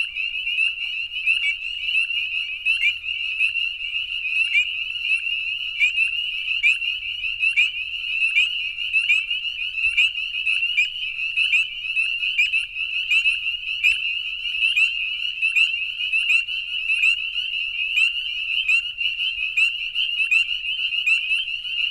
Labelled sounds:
Spring Peeper (Pseudacris crucifer)
- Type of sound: advertisement call